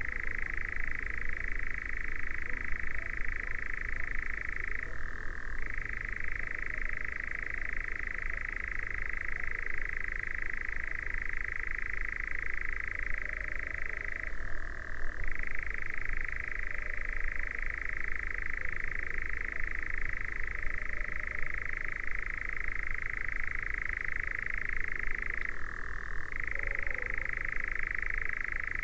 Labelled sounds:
European Nightjar (Caprimulgus europaeus)
- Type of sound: song